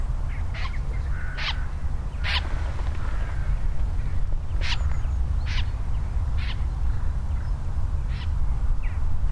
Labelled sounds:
Common Snipe (Gallinago gallinago)
- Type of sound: flight call
- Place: Chaudfontaine, Liège, Wallonie, Belgium
- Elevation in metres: 100
- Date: 2022-09-25 09:20
- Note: 3 migrating birds